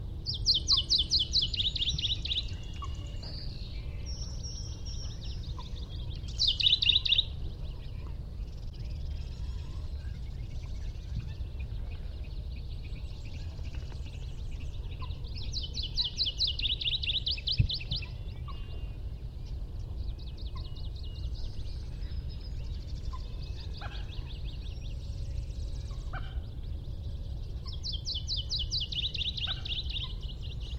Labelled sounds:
Black-polled Yellowthroat (Geothlypis speciosa)
- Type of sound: song
- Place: Ciénegas del Lerma, México, Mexico
- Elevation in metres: 2600
- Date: 2015-06-21 08:30